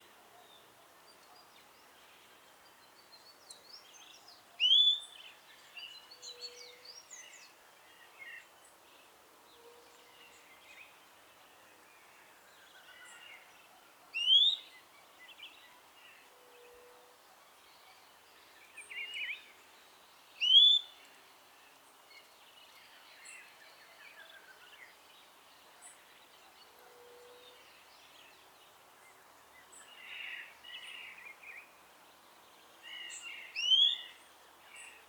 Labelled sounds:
Fuscous Flycatcher (Cnemotriccus fuscatus)
- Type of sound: song
- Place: Marília, Marília, São Paulo, Brazil
- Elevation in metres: 480
- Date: 2018-09-05 07:30